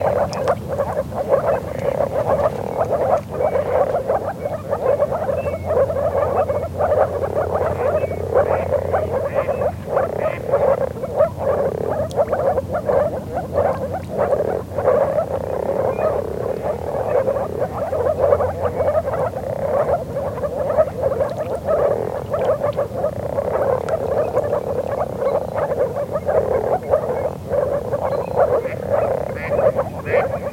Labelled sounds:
Moor Frog (Rana arvalis)
- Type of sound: advertisement call
- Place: Arrondissement Antwerpen (near Kalmthout), Antwerp, Flanders, Belgium
- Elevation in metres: 10
- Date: 2021-03-03 09:00